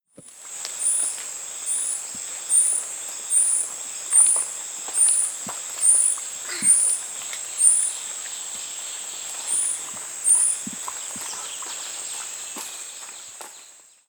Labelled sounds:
Blue-chinned Sapphire (Chlorestes notata)
- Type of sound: song
- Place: Roura, Beauséjour, French Guiana
- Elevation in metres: 110
- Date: 2020-04-19 18:00